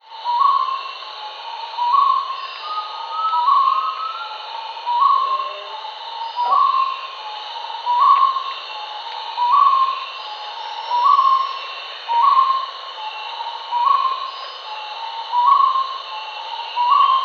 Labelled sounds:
Starred Wood Quail (Odontophorus stellatus)
- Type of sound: song
- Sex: female, male
- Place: Madre de Dios, CICRA-Los Amigos Research Station, Peru
- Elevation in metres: 280
- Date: 2010-08-22
- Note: pair singing at sunset; lowland tropical forest; Field Number: JRS 090